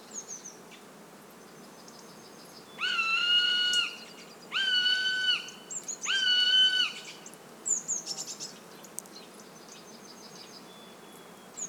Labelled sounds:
Common Buzzard (Buteo buteo)
- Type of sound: begging call